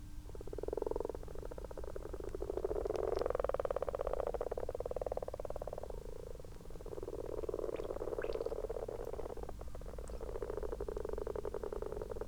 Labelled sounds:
Common Frog (Rana temporaria)
- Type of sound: advertisement call
- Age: adult
- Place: Ryedale District (near Helperthorpe), North Yorkshire, England, United Kingdom
- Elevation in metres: 80
- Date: 2022-03-21 02:45
- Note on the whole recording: Common frog and common toad call ... taken from unattended time edited extended recording ... frogs and toads spawning in local garden pond